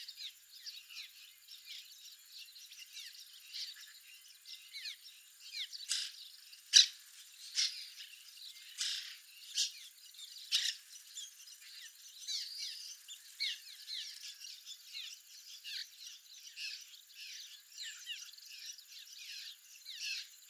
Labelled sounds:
American Cliff Swallow (Petrochelidon pyrrhonota)